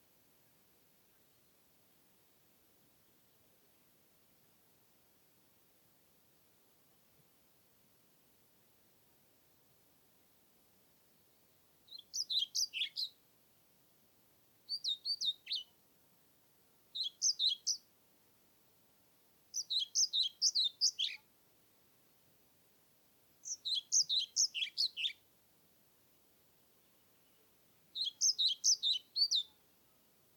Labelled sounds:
European Pied Flycatcher (Ficedula hypoleuca)
- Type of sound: song